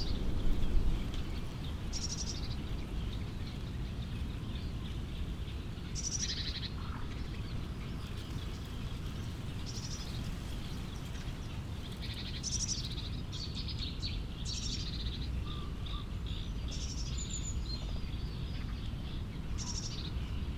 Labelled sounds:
Cetti's Warbler (Cettia cetti)
- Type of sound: song